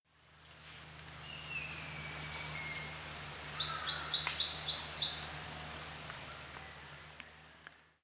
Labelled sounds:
Olive-backed Sunbird (Cinnyris jugularis)
- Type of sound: song
- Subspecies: flammaxillaris
- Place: Khlong Suan, Khlong Saeng Wildlife Sanctuary, Suratthani Province, Thailand
- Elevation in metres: 110
- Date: 2016-01-30 07:55